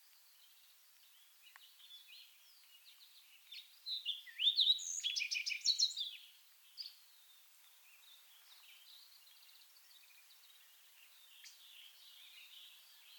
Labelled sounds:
Thick-billed Fox Sparrow (Passerella megarhyncha)
- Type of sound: song